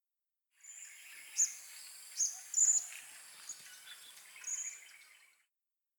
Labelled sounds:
Blue-crowned Hanging Parrot (Loriculus galgulus)
- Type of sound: flight call
- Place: Sumatra, Kabupaten Pelalawan, Riau, Indonesia
- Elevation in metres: 10
- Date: 2019-03-16 17:30